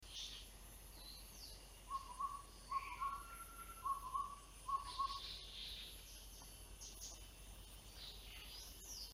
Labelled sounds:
Chestnut-rumped Babbler (Stachyris maculata)
- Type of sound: call, song
- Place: Taman Negara National Park, Malaysia
- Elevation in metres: 110
- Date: 2018-08-04 07:46